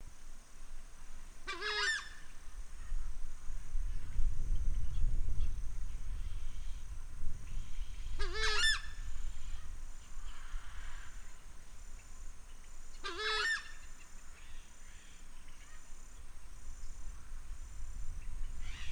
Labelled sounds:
Southern Screamer (Chauna torquata)
- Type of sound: alarm call
- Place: Barba Azul Nature Reserve, Beni, Bolivia
- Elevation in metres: 160
- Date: 2015-07-17 09:05
- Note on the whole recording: A pair at edge of wetland